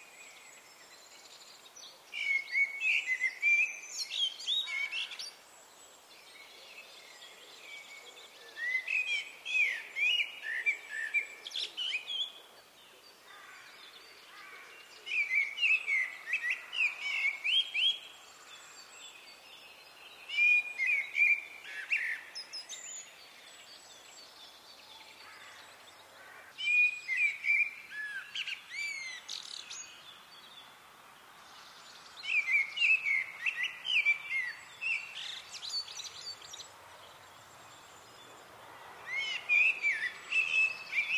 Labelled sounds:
Common Blackbird (Turdus merula)
- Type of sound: song